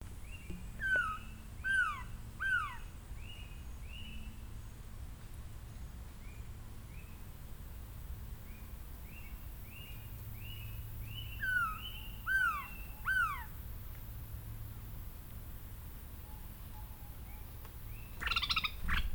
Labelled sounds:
Black-throated Trogon (Trogon rufus)
- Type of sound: flight call, song
- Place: Pipeline Road, Soberania National Park, Panama
- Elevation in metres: 60
- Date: 2017-02-02 09:31